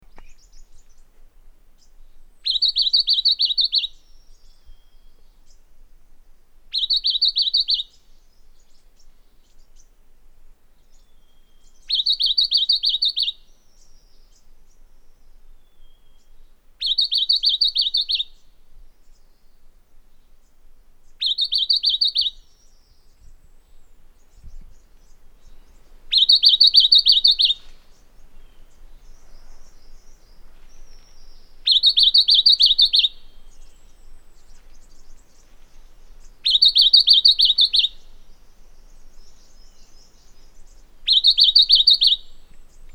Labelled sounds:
Rufous-throated Wren-Babbler (Spelaeornis caudatus)
- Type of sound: song
- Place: Eaglenest Wildlife Sanctuary, Arunachal Pradesh, India
- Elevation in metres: 1800
- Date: 2012-04-27 07:30
- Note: Natural song. same bird as XC106795